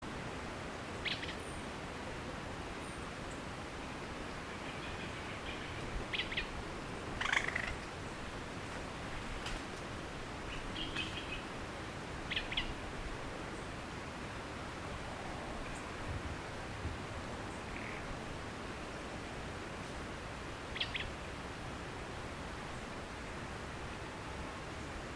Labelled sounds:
Palmchat (Dulus dominicus)
- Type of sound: call
- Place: Puerto Plata, Dominican Republic
- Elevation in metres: 60
- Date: 2015-01-24 11:30